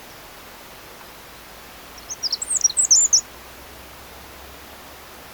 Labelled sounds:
Eurasian Wren (Troglodytes troglodytes)
- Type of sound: song
- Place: Estaca de Bares, A Coruña, Galicia, Spain
- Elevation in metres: 30
- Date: 2020-10-12 12:00
- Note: Zona con cobertura densa de helechos y otros arbustos en las inmediaciones del cabo